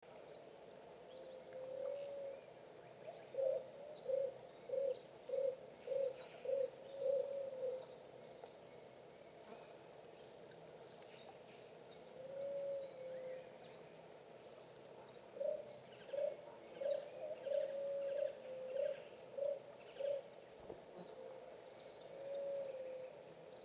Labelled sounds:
Scarlet-crowned Barbet (Capito aurovirens)
- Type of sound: song
- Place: Parque Nacional da Serra do Divisor, State of Acre, Brazil
- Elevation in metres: 340
- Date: 2021-10-03 10:00